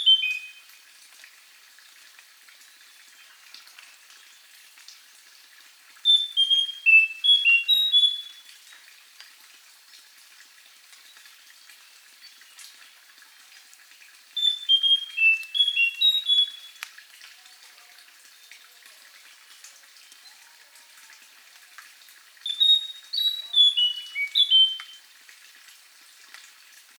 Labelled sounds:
Lesser Ground Robin (Amalocichla incerta)
- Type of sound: song